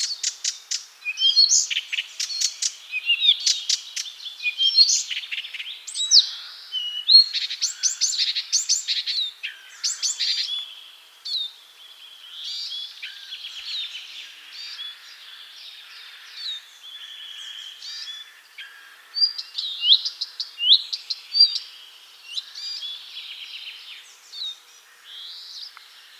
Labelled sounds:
Blyth's Reed Warbler (Acrocephalus dumetorum)
- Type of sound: song